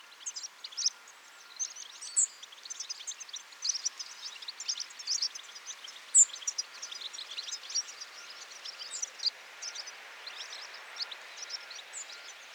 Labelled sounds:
European Goldfinch (Carduelis carduelis)
- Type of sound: flight call
- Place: Lège-Cap-Ferret, Gironde, Nouvelle-Aquitaine, France
- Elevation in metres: 10
- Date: 2019-10-21 09:00